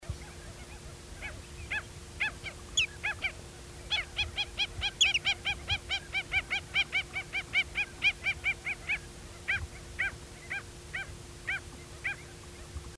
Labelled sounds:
White-backed Stilt (Himantopus melanurus)
- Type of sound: flight call
- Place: Jujuy: Laguna Runtuyoc, Argentina
- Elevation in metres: 3500
- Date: 2009-03-22 12:00
- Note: Tape ref. A 36-38